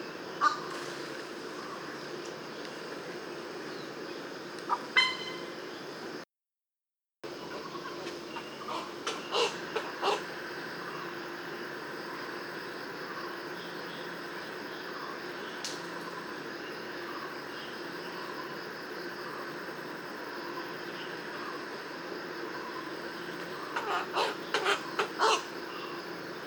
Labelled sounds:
Black-crowned Night Heron (Nycticorax nycticorax)
- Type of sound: call
- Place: Jiji Township, Taiwan
- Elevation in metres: 260
- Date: 2020-10-23 08:00